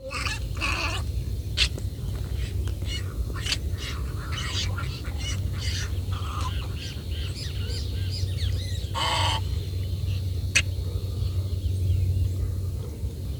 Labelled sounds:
Snowy Egret (Egretta thula)
- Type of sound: call
- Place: Ilha do Pontal, Piratininga, Niterói, Brazil
- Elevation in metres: 0
- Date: 2020-10-24 08:45
- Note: Nesting birds in a rookery